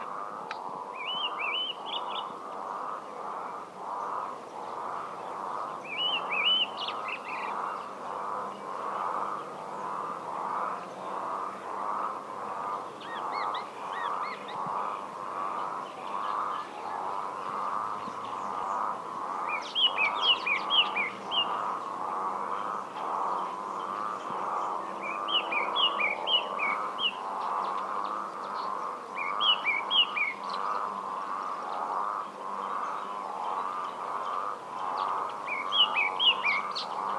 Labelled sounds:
Karoo Thrush (Turdus smithi)
- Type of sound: song
- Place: Klerksdorp (near Stilfontein), Southern DC, North West, South Africa
- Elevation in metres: 1300
- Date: 2018-10-17 09:00
- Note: Just mike noise removed. At pan in Stilfontein